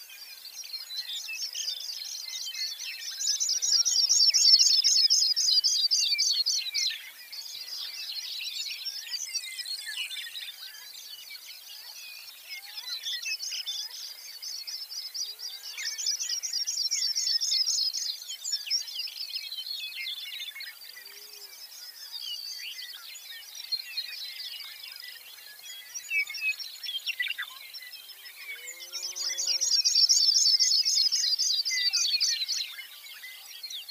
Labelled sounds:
Sprague's Pipit (Anthus spragueii)
- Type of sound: flight song